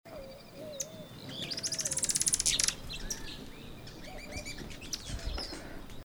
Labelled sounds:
Rivoli's Hummingbird (Eugenes fulgens)
- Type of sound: call
- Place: Portal, Arizona, United States
- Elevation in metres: 1400
- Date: 2009-05-29 18:39
- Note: one long interaction rattle, one short chase whinny by adult male; eighth of series on this date